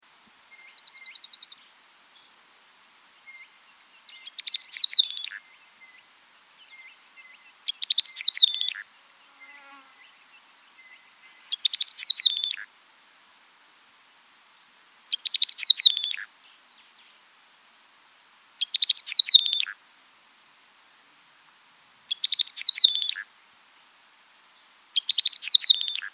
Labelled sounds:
Karoo Lark (Calendulauda albescens)
- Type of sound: song
- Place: Kagga Kamma PNR, Western Cape, South Africa
- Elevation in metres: 1100
- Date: 2017-09-28 07:30
- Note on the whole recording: A very cooperative individual perched on a bush only about 10m away from me. Sang for a good twenty minutes. Right at the start of the recording you can heard the clicking trill call